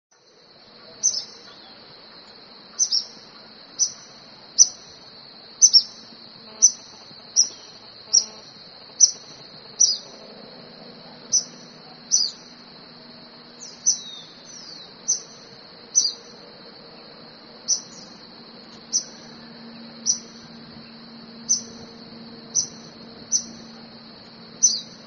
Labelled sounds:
Black Phoebe (Sayornis nigricans)
- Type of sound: song
- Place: Finca El Cristal, Cajanuma, Loja, Ecuador
- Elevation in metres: 2000
- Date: 2017-05-17 08:30